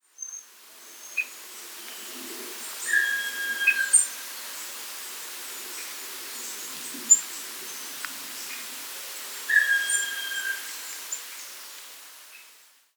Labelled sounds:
Black Woodpecker (Dryocopus martius)
- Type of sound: call
- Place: Serrada di Folgaria, Trento, Trentino-Alto Adige, Italy
- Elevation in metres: 1300
- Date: 2017-08-12 08:30